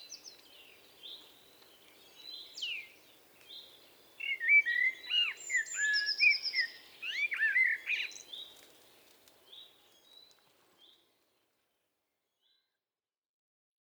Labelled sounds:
Common Blackbird (Turdus merula)
- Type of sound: song